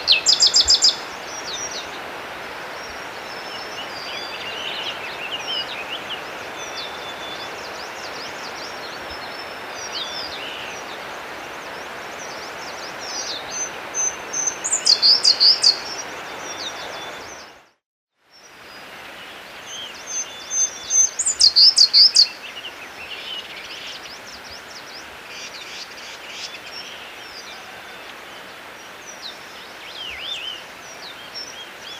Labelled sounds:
Indian Blue Robin (Larvivora brunnea)
- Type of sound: song